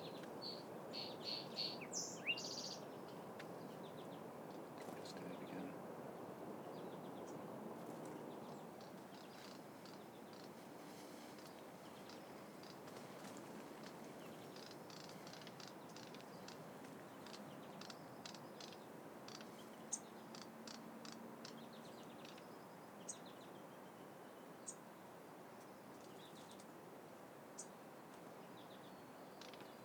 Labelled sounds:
Wrentit (Chamaea fasciata)
- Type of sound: song